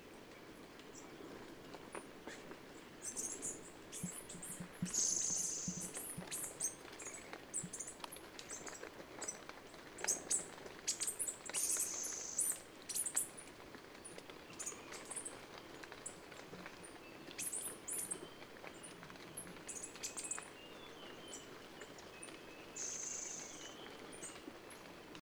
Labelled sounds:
Lacrimose Mountain Tanager (Anisognathus lacrymosus)
- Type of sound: call